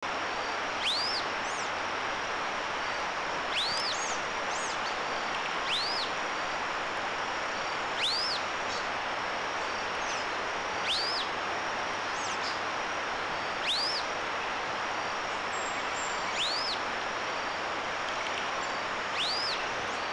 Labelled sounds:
Long-tailed Tyrant (Colonia colonus)
- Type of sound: song
- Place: Salvacion surroundings - Madre de Dios, Peru
- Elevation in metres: 550
- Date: 2008-04-14 15:00